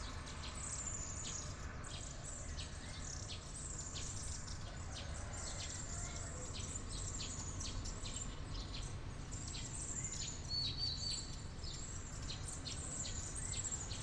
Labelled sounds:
Black-throated Bushtit (Aegithalos concinnus)
- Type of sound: call